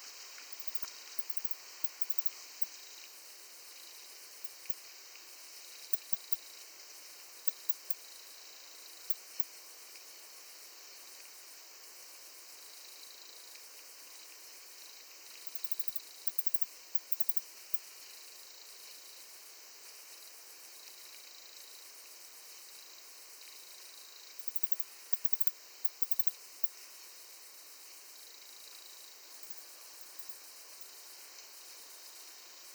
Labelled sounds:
Alpine Saw Bush-cricket (Barbitistes obtusus)
- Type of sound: calling song, rivalry song
- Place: Arrondissement de Carpentras (near Beaumont-du-Ventoux), Vaucluse, Provence-Alpes-Côte d'Azur, France
- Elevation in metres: 1100
- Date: 2022-07-29 22:00